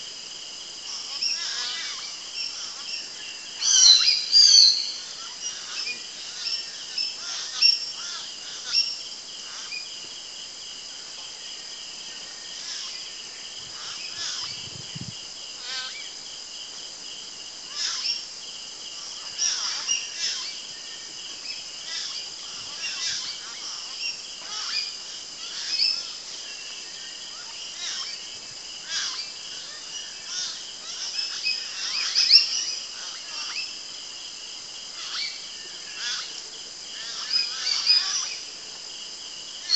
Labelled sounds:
Southern Hill Myna (Gracula indica)
- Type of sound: call